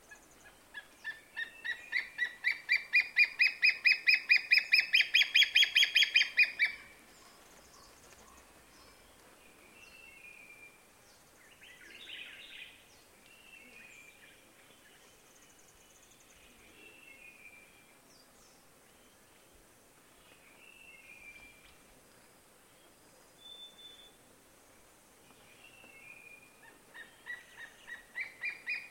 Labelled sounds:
African Pied Hornbill (Lophoceros fasciatus)
- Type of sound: song
- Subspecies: semifasciatus
- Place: Station scientifique de Lamto, Ivory Coast
- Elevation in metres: 80
- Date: 2017-02-12 08:00
- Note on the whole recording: May be a courtship song